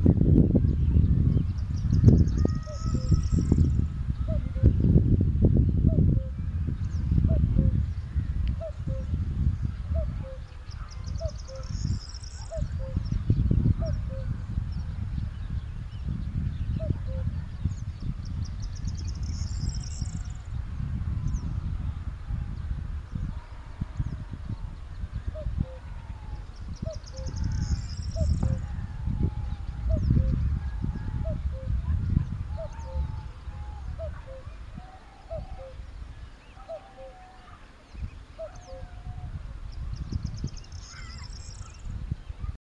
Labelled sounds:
Common Cuckoo (Cuculus canorus)
- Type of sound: song
- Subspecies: canorus
- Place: Toky, Pidvolochys'kyi district, Ternopil's'ka oblast, Ukraine
- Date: 2014-05-25